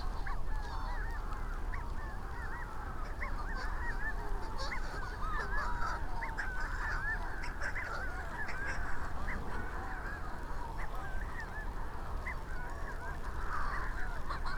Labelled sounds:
Manx Shearwater (Puffinus puffinus)